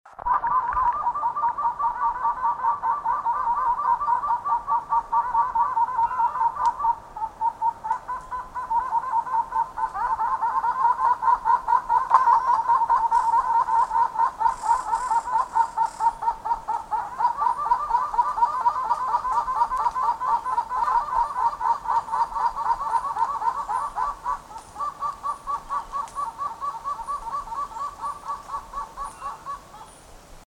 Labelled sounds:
Prong-billed Barbet (Semnornis frantzii)
- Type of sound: song
- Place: Monte Verde Cloud Forest Reserve, Costa Rica
- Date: 1988-03-27 11:15
- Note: All my CR recordings 1988 were made with a Sony TCM-3 tape recorder, before crumbling up these were digitally remastered in 2007